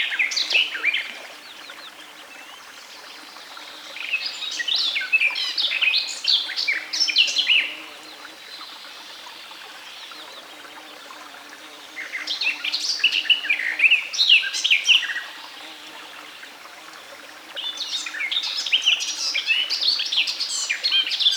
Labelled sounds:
Garden Warbler (Sylvia borin)
- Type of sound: song